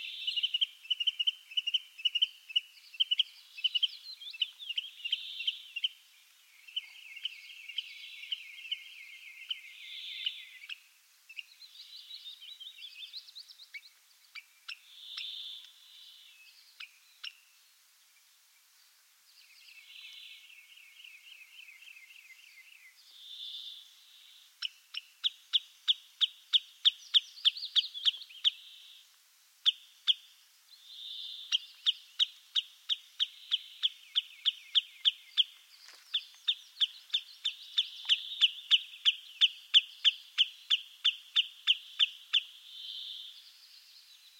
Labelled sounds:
Wood Sandpiper (Tringa glareola)